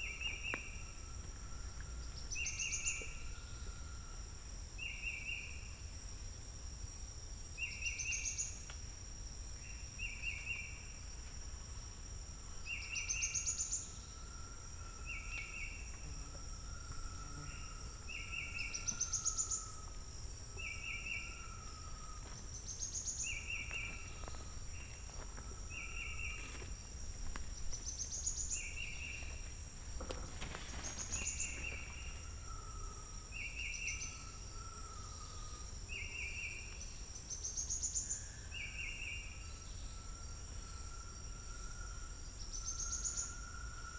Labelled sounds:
Plain Xenops (Xenops minutus)
- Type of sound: song